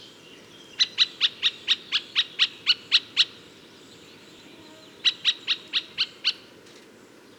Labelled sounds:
Middle Spotted Woodpecker (Dendrocoptes medius)
- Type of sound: call
- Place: Penderi, Valles pagasts, Latvia
- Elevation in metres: 40
- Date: 2005-06-30 21:30